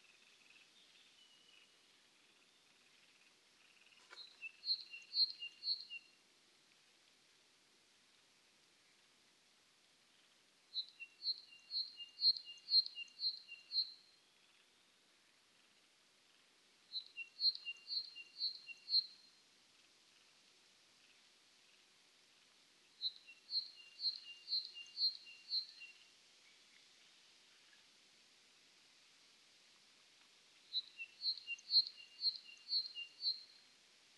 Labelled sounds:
Forest Wagtail (Dendronanthus indicus)
- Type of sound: song